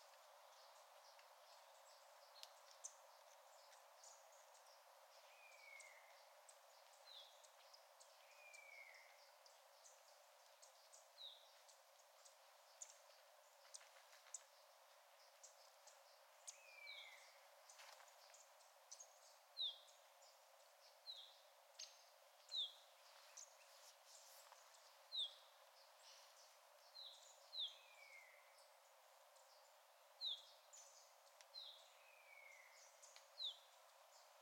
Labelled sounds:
Olive Warbler (Peucedramus taeniatus)
- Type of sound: song